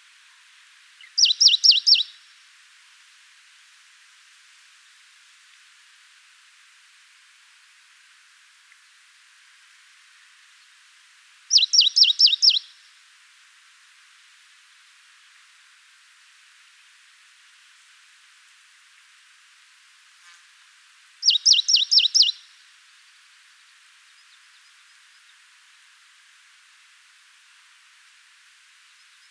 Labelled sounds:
Dusky Warbler (Phylloscopus fuscatus)
- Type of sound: song